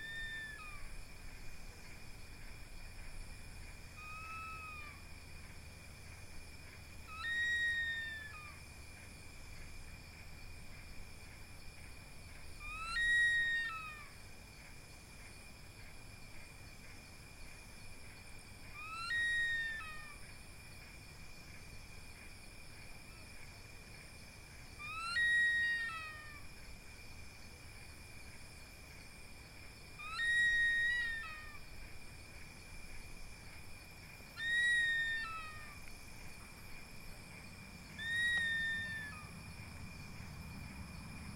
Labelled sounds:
Bush Stone-curlew (Burhinus grallarius)
- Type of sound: call